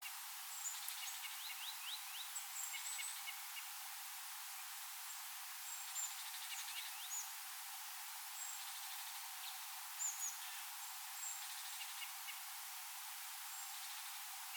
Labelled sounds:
Red Crossbill (Loxia curvirostra)
- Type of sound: call
- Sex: female, male
- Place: Urzhumka, Zvenigovsky District, Mari El Republic, Russian Federation
- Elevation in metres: 60
- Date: 2014-03-30 08:00